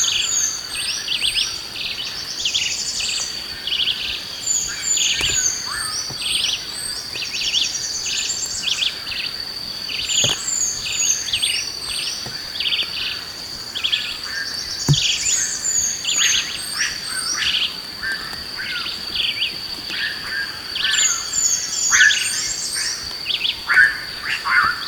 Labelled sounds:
Chestnut-headed Tanager (Thlypopsis pyrrhocoma)
- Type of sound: song